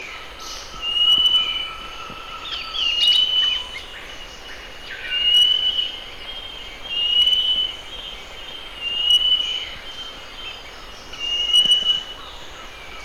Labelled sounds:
Tawny-crowned Greenlet (Tunchiornis ochraceiceps)
- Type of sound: song
- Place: Lower Rio Caura area, Bolivar, Venezuela
- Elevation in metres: 50
- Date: 1997-03-25 10:00
- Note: ID certainty 90%. (Archiv. tape 57 side B track 32 seq. C)